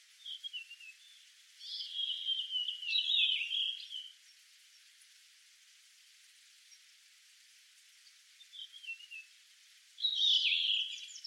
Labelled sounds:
Redwing (Turdus iliacus)
- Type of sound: dialect, song
- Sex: male
- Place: Dividalshytta, Målselv, Troms, Norway
- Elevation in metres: 600
- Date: 2014-05-30 06:00